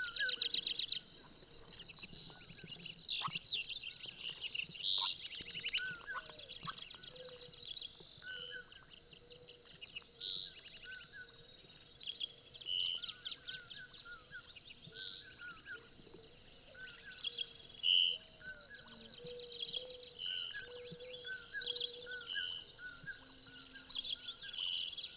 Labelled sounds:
Common Poorwill (Phalaenoptilus nuttallii)